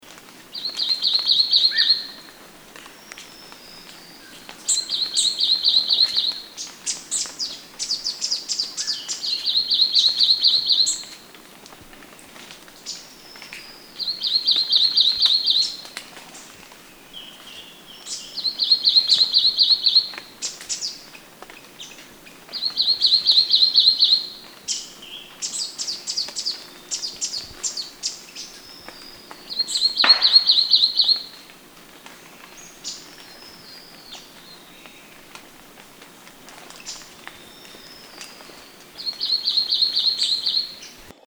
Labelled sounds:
Rufous-crowned Greenlet (Hylophilus poicilotis)
- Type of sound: canto
- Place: PE Intervales, Ribeirao Grande, São Paulo, Brazil
- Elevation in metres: 950
- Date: 2016-05-17 08:00